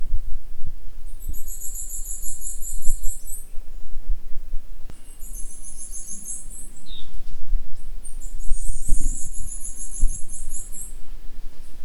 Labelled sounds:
Grey-headed Tanager (Eucometis penicillata)
- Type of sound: alarm call
- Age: adult
- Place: Taquaral de Goiás, Taquaral de Goiás, Goiás, Brazil
- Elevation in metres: 750
- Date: 2021-10-14 10:38